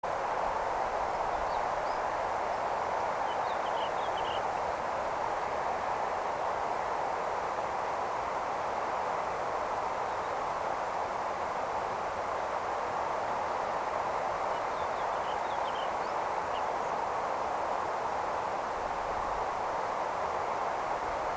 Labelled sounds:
Red-flanked Bluetail (Tarsiger cyanurus)
- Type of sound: song
- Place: Momskiy Natsional'nyy Ulus, Sakha Republic, Russian Federation
- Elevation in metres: 1200
- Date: 2021-06-27 04:00